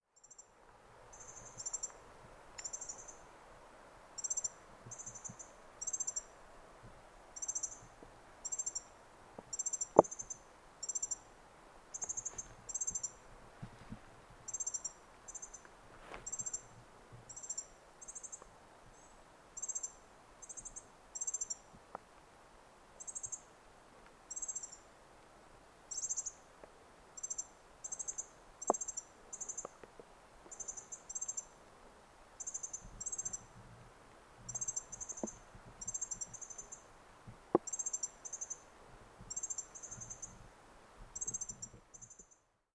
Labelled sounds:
Dark-sided Flycatcher (Muscicapa sibirica)
- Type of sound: call
- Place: Bat-Ulzii, Övörkhangai, Mongolia
- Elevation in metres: 1900
- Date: 2019-07-18 07:00